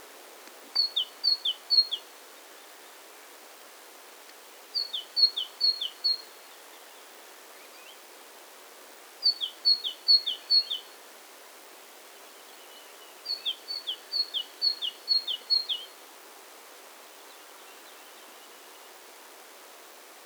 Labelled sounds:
Great Tit (Parus major)
- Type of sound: song
- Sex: male
- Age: adult
- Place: Valle de Lecrín (near Albuñuelas), Granada, Andalucía, Spain
- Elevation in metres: 1300
- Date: 2023-04-02 09:30